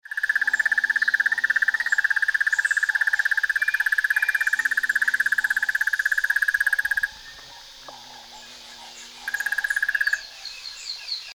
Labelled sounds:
Crested Barbet (Trachyphonus vaillantii)
- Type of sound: song
- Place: Masuku Lodge, Choma, Southern, Zambia
- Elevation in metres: 1200
- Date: 2022-10-22 08:00
- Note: start mid-song